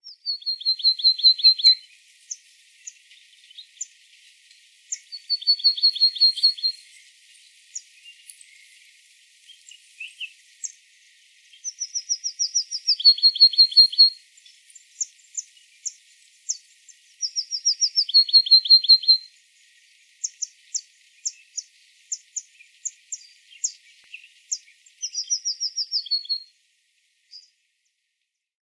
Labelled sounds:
Jameson's Firefinch (Lagonosticta rhodopareia)
- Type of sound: call
- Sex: male
- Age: adult
- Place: City of Matlosana (near Dupperspos), Southern DC, North West, South Africa
- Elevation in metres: 1500
- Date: 2021-06-24 09:00
- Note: Calling from weeds and scrub along gravel road